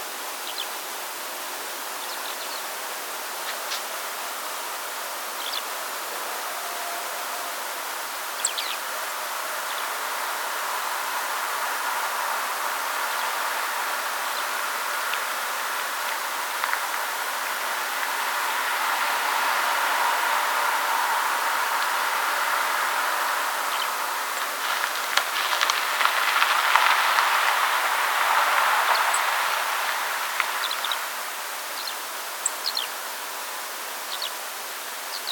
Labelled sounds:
Eurasian Skylark (Alauda arvensis)
- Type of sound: nocturnal flight call